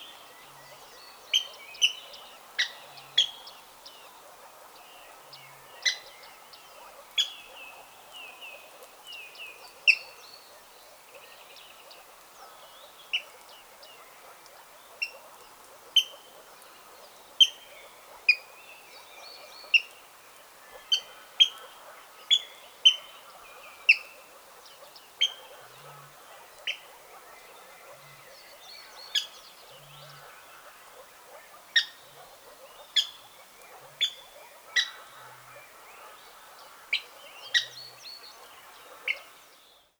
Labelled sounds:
Water Rail (Rallus aquaticus)